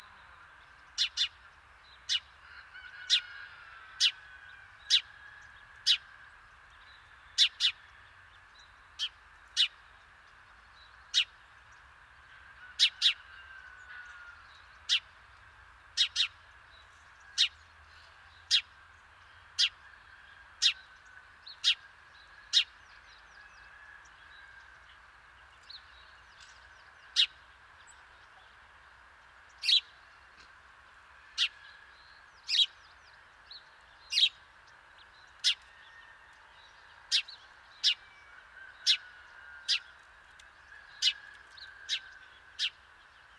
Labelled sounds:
House Sparrow (Passer domesticus)
- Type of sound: call
- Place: Iztapalapa (near Ciudad de México), Ciudad de México, Mexico
- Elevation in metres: 2200
- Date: 2022-01-14 07:30